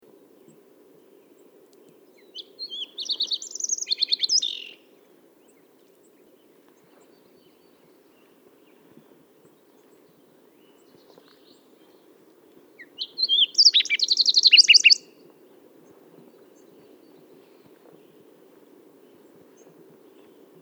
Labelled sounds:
Thick-billed Fox Sparrow (Passerella megarhyncha)
- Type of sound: song
- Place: Foresthill Divide Road, Placer County, California, United States
- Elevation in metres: 1700
- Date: 2017-06-26 07:15